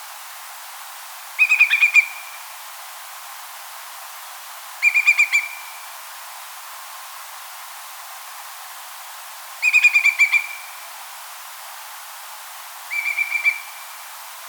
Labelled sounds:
Eurasian Whimbrel (Numenius phaeopus)
- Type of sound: flight call
- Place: Amersfoort, Amersfoort, Utrecht, Netherlands
- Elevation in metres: 10
- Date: 2017-04-06 02:20